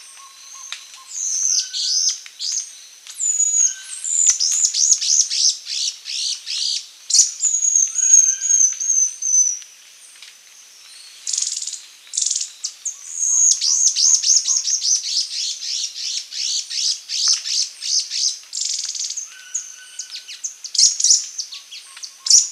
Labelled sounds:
White-eyed Stipplethroat (Epinecrophylla leucophthalma)